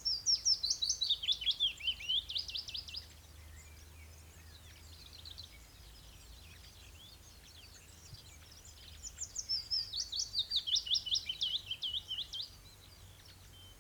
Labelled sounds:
Willow Warbler (Phylloscopus trochilus)
- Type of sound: song